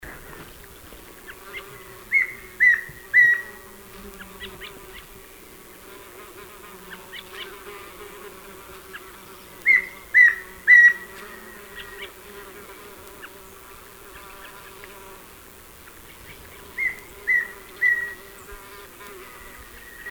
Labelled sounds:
Tawny Antpitta (Grallaria quitensis)
- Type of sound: song
- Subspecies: quitensis
- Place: Pichincha: Laguna Negra, Mojanda Mts., Ecuador
- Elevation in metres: 3750
- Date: 1992-11-06